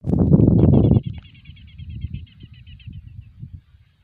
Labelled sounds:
Beesley's Lark (Chersomanes beesleyi)
- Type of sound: call
- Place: Engikaret Lark plains, Arusha, Tanzania
- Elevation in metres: 1400
- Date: 2022-08-30 11:07